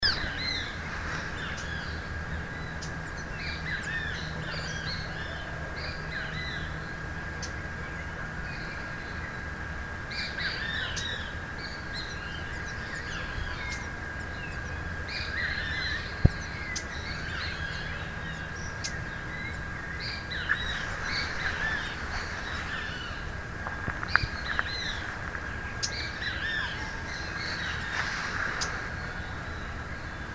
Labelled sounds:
Great Kiskadee (Pitangus sulphuratus)
- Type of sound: song
- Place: Moniquirá, Moniquirá, Boyacá, Colombia
- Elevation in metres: 1700
- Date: 2016-11-25 06:00